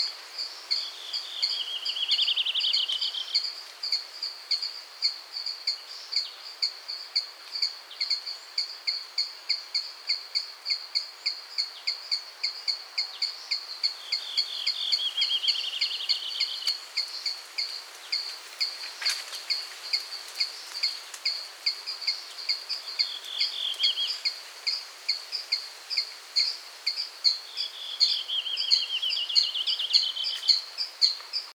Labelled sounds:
Stripe-throated Jery (Neomixis striatigula)
- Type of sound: song